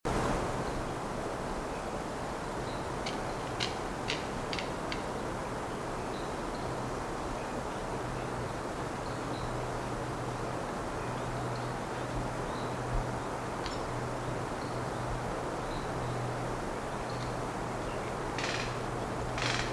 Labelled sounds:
Sickle-winged Guan (Chamaepetes goudotii)
- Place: Quebrada San José, Colombia
- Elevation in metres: 2600
- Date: 1994-07-17